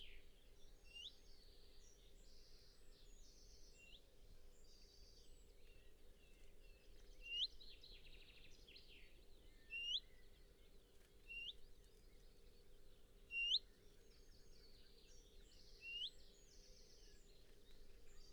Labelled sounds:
Willow Warbler (Phylloscopus trochilus)